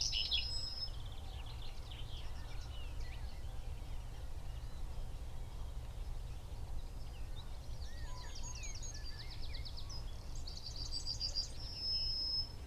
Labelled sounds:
Common Chiffchaff (Phylloscopus collybita)